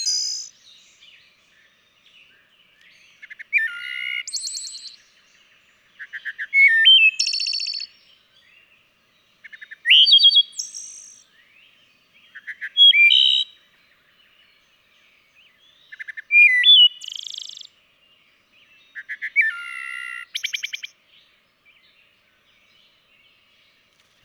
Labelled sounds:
Wood Thrush (Hylocichla mustelina)
- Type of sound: dawn song